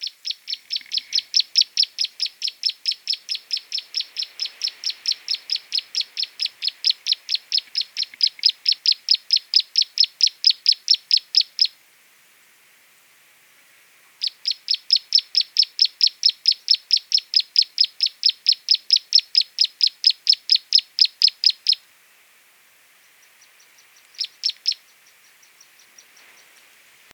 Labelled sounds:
Karoo Prinia (Prinia maculosa)
- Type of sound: song